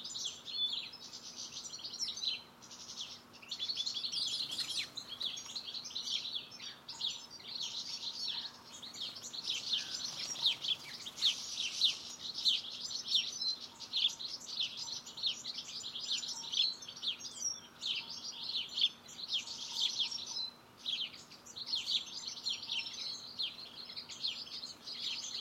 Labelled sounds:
House Sparrow (Passer domesticus)